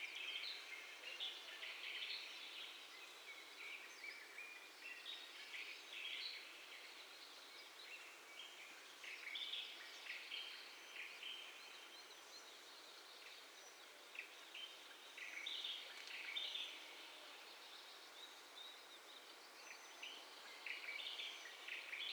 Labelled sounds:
Gray's Grasshopper Warbler (Helopsaltes fasciolatus)
- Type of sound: song